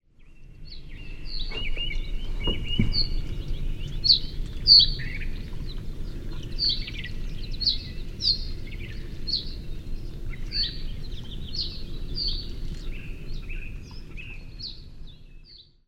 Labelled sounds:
Common Reed Bunting (Emberiza schoeniclus)
- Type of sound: call
- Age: adult
- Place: Dalkarlsäng, Salem Municipality, Stockholms län, Sweden
- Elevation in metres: 40
- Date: 2020-05-30 02:00